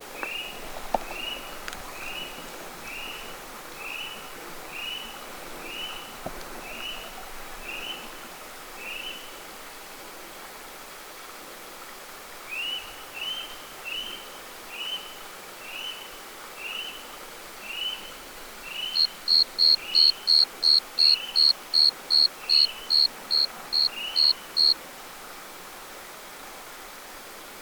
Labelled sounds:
Little Spotted Kiwi (Apteryx owenii)
- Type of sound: call
- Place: Shakespear Regional Park, Whangaparaoa, Auckland, New Zealand
- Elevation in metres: 60
- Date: 2018-12-28 22:00